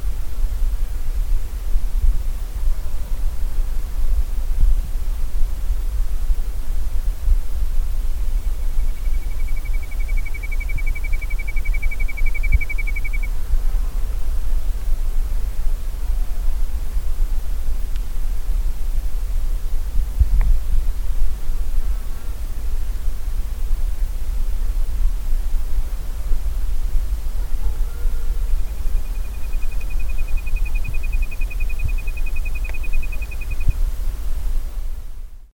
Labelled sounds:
Darwin's Nothura (Nothura darwinii)
- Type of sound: song